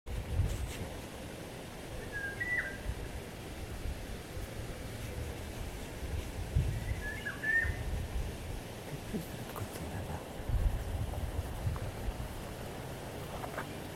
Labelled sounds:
Eurasian Golden Oriole (Oriolus oriolus)
- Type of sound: song
- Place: Mozac, Puy-de-Dôme, Auvergne-Rhône-Alpes, France
- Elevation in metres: 360
- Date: 2018-05-08 13:00
- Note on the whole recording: pouvez-vous m'indiquer quel est cet oiseau ? je l'ai entendu aujourd'hui dans un coin de nature proche de la ville, avec des prairies, des jardins, un ruisseau, de grands arbres. Could you help me identify this bird ? I heard it today in a nature-filled location close to a town, close to a small stream, tall trees, gardens and pastures. Thank you in advance